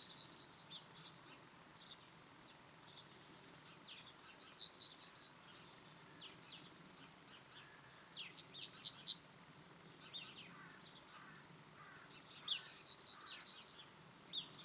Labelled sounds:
Yellowhammer (Emberiza citrinella)
- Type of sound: song